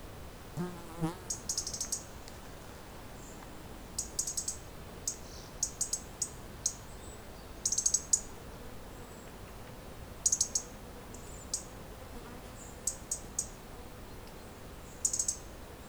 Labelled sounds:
European Robin (Erithacus rubecula)
- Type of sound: call